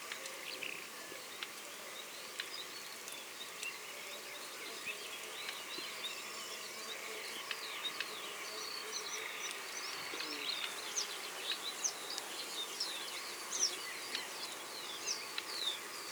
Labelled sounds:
Bluethroat (Luscinia svecica)